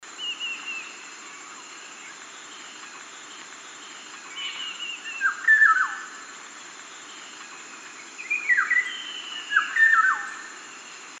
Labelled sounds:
Little Bronze Cuckoo (Chrysococcyx minutillus)
- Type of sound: song
- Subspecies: albifrons
- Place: North Siberut, Kepulauan Mentawai, West Sumatra, Indonesia
- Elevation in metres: 50
- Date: 2019-08-25 07:35